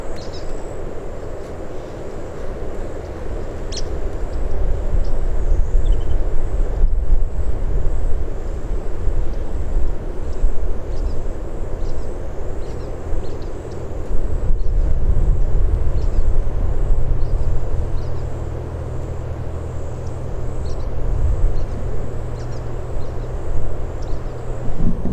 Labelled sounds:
Brown-headed Nuthatch (Sitta pusilla)
- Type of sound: call, song
- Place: Bald Point State Park, Saint Teresa, Franklin County, Florida, United States
- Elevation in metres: 10
- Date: 2024-01-06 13:00
- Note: Unmodified recording made on Blue Trail about a half hour and a half mile from where XC860792 was made of the same species. See that recording for more remarks. The present recording may have been of the same three birds in XC860797; it was made soon afterwards